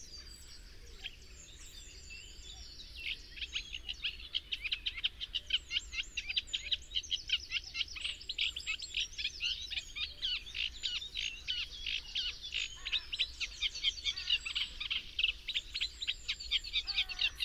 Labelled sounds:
Eurasian Reed Warbler (Acrocephalus scirpaceus)
- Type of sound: song